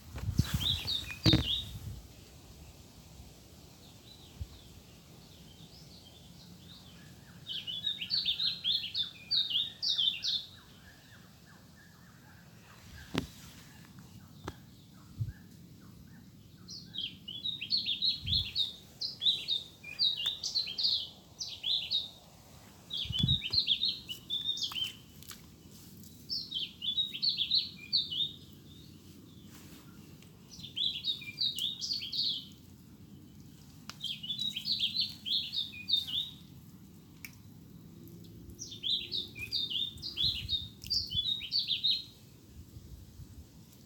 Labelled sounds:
Lemon-bellied Flyrobin (Microeca flavigaster)
- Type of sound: song